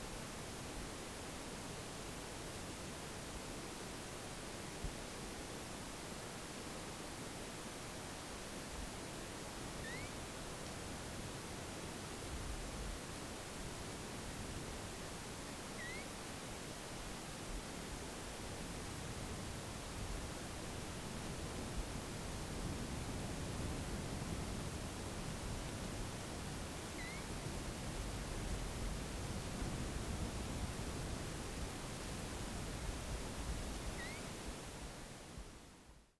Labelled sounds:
Bar-tailed Lark (Ammomanes cinctura)
- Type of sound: call